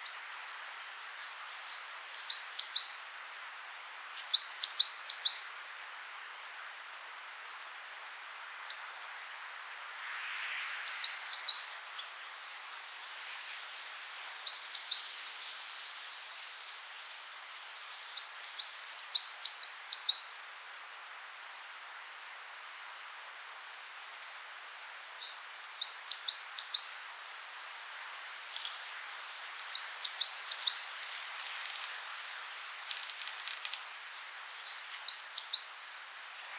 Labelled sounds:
Coal Tit (Periparus ater)